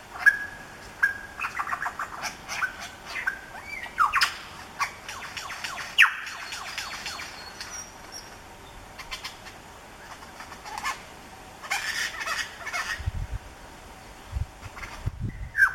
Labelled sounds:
Superb Lyrebird (Menura novaehollandiae)
- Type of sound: song